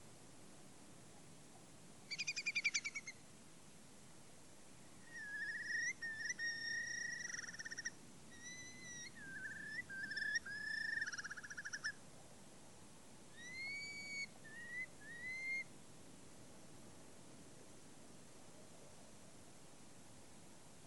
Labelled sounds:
Eurasian Whimbrel (Numenius phaeopus)
- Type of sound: nocturnal flight call, song
- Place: Coddstown, Wexford, County Wexford, Ireland
- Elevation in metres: 0
- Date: 2022-04-26 00:00